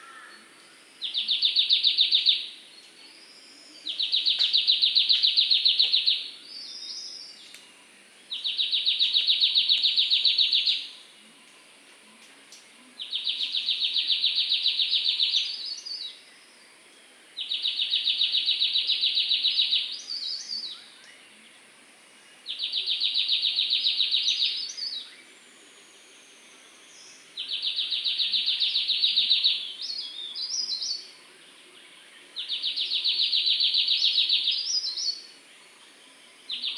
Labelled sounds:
Black-eared Shrike-babbler (Pteruthius melanotis)
- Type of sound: song